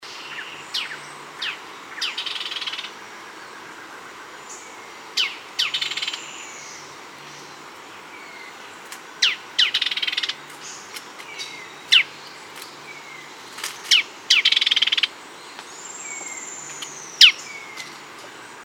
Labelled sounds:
Coraya Wren (Pheugopedius coraya)
- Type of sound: call
- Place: Serra do Navio, AP, Brazil
- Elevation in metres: 170
- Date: 2000-12-02 10:36
- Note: natural scold of two birds in thick vegetation near river